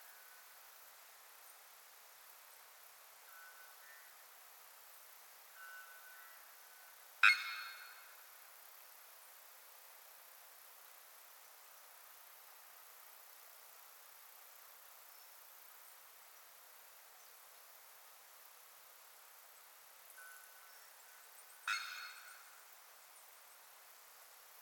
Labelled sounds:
Bearded Bellbird (Procnias averano)
- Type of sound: song